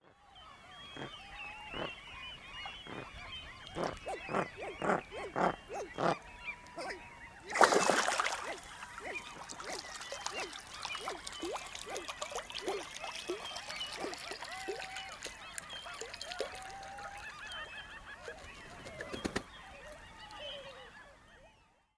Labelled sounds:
Red-breasted Merganser (Mergus serrator)
- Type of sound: call, song
- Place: Lövöbådan, Västerbottens län, Sweden
- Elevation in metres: 0
- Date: 2020-05-08 07:00